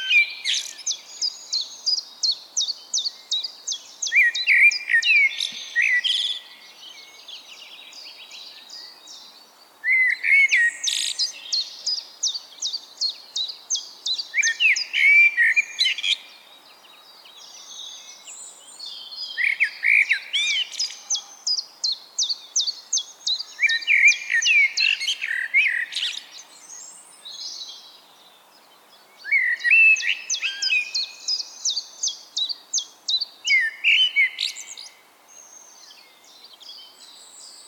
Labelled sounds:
Common Blackbird (Turdus merula)
- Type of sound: song